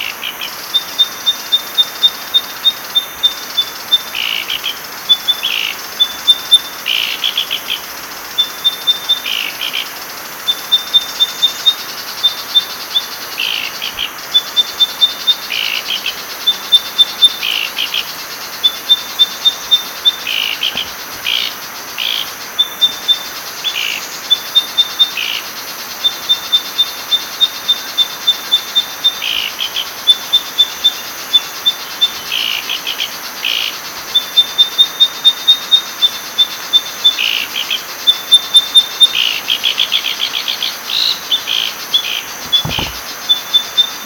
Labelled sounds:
Sharpe's Akalat (Sheppardia sharpei)
- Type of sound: alarm call